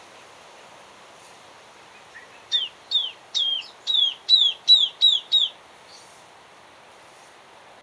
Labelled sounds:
Southern Beardless Tyrannulet (Camptostoma obsoletum)
- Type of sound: song
- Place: Ayampe, Manabí, Ecuador
- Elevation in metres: 0
- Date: 2021-12-26 08:00
- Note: About 5m away in small tree in town